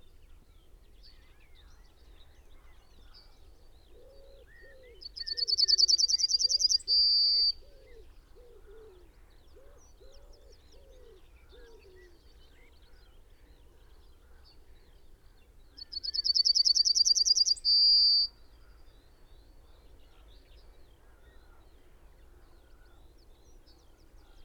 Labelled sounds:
Yellowhammer (Emberiza citrinella)
- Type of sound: song